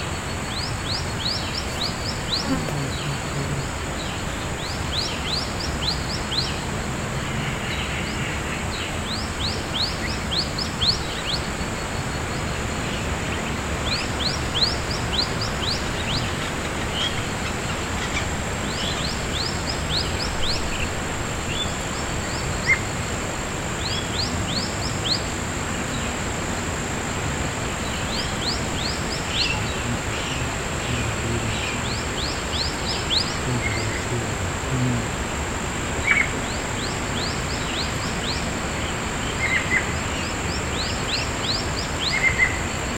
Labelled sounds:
Scarlet Minivet (Pericrocotus speciosus)
- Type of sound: call